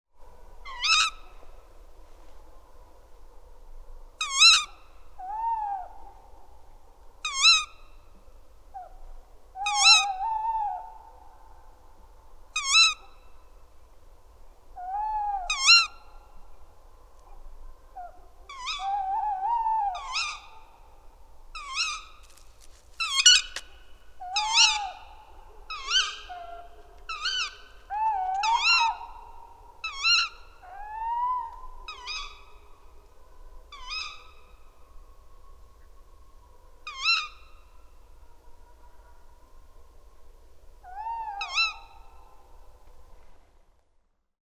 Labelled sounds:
Tawny Owl (Strix aluco)
- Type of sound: call
- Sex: female
- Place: Gmina Leoncin (near Stare Polesie), nowodworski, mazowieckie, Poland
- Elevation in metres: 70
- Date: 2018-03-30 18:50